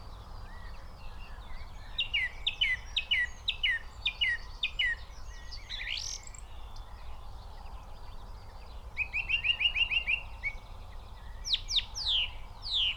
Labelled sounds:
Song Thrush (Turdus philomelos)
- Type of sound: song